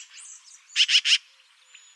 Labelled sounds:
Yellow-billed Magpie (Pica nuttalli)
- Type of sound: call, flight call
- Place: Solvang, Santa Barbara County, California, United States
- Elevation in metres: 190
- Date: 2015-03-18 08:00